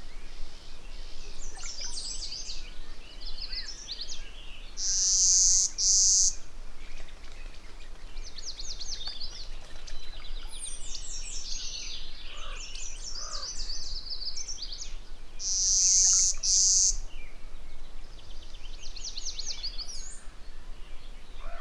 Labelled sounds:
Clay-colored Sparrow (Spizella pallida)
- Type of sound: song